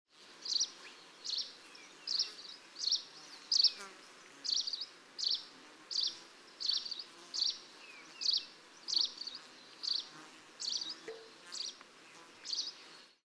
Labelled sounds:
Greenish Warbler (Phylloscopus trochiloides)
- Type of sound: call
- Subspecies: obscuratus
- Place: Beishan National Forest Park, Qinghai, China
- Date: 2019-07-06 17:00